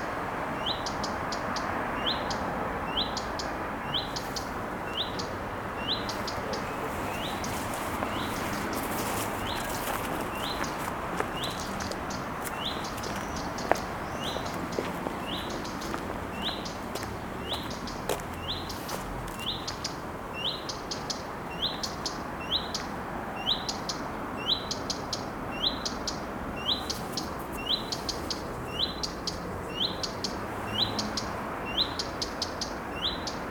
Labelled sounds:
Common Redstart (Phoenicurus phoenicurus)
- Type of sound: alarm call